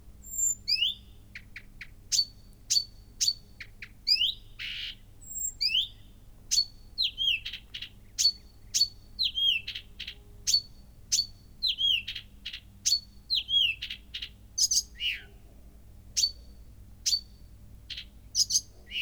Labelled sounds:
Blyth's Reed Warbler (Acrocephalus dumetorum)